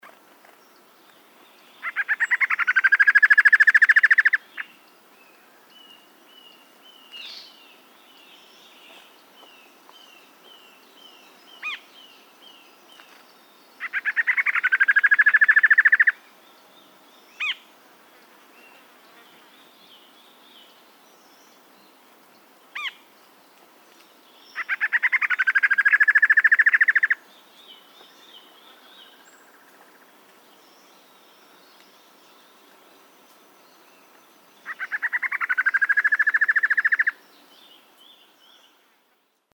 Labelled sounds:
Pectoral Antwren (Herpsilochmus pectoralis)
- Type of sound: call, song
- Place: Jeremoabo, BA. Fazenda Estreito, Brazil
- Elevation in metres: 300
- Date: 2004-03-26 07:05
- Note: Shallow canyon with caatinga woodland. Male singing in canopy of small, bushy, 6 m high tree. This is Call A in our DVD-ROM 'Birds of Brazil'